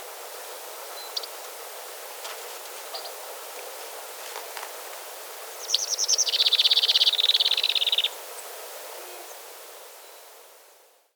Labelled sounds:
Greenish Yellow Finch (Sicalis olivascens)
- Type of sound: song